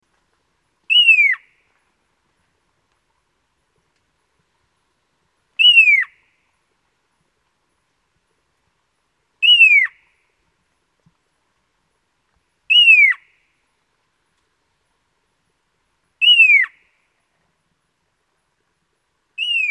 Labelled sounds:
Ocellated Tapaculo (Acropternis orthonyx)
- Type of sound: song
- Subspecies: infuscatus
- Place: Bellavista, Pichincha, Ecuador
- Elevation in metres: 2200
- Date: 2010-07-02 11:00